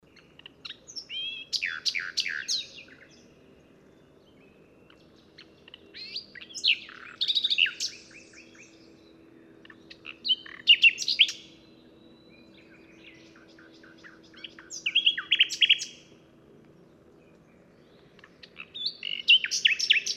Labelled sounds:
Common Nightingale (Luscinia megarhynchos)
- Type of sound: song
- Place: Torrent de Masquefa, Spain
- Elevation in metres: 180
- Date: 2017-04-23 09:30